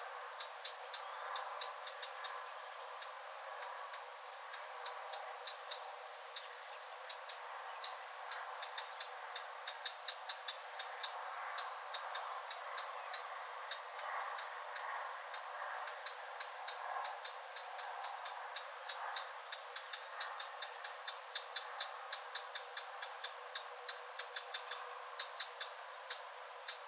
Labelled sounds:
Eurasian Blackcap (Sylvia atricapilla)
- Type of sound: alarm call